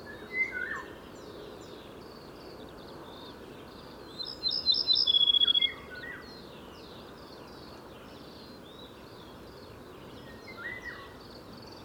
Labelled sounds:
Ortolan Bunting (Emberiza hortulana)
- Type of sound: song